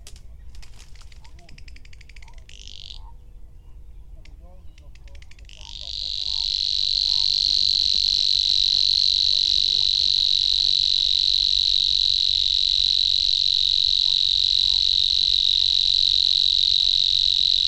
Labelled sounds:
Savi's Warbler (Locustella luscinioides)
- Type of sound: song